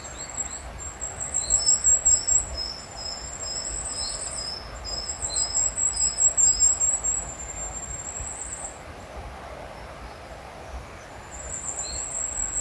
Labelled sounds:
Common Firecrest (Regulus ignicapilla)
- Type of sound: song
- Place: Spezzano della Sila, Provincia di Cosenza, Calabria, Italy
- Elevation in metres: 1200
- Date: 2020-03-12 17:00